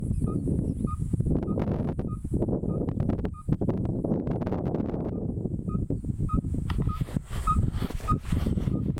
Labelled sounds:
Yellow-fronted Tinkerbird (Pogoniulus chrysoconus)
- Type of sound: call
- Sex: male
- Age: adult
- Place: Bo-Rhebokvlei, Haernersburg, Limpopo, South Africa
- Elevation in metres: 1600
- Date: 2021-12-01 11:00